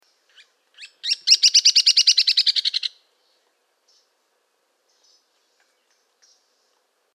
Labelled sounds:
Ladder-backed Woodpecker (Dryobates scalaris)
- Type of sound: call
- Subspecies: cactophilus
- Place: San Bernardino National Wildlife Refuge, Cochise County, Arizona, United States
- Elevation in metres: 1100
- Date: 2020-03-15 10:30